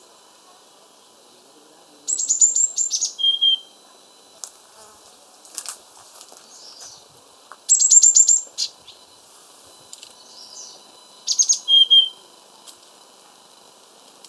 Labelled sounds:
Green-backed Tit (Parus monticolus)
- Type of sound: song
- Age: adult
- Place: Jungle Lore Birding Lodge, Pangot, Uttarakhand, India
- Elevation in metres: 2000
- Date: 2023-02-14 12:40
- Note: One in gardens of Jungle Lore Lodge, Pangot